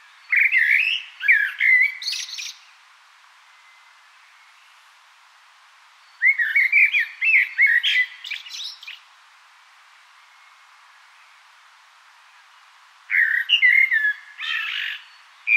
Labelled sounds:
Common Blackbird (Turdus merula)
- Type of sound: song